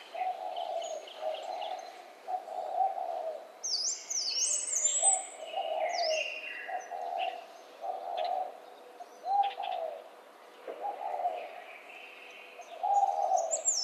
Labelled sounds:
Yellow-browed Warbler (Phylloscopus inornatus)